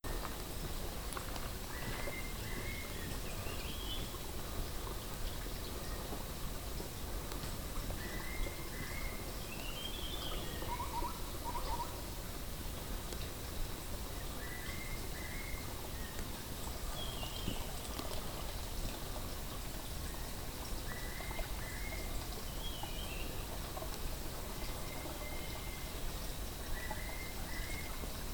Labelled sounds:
Fairy Pitta (Pitta nympha)
- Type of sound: call
- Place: Huben, Linnei Township, Yunlin County, Taiwan
- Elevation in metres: 160
- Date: 2023-05-12 06:30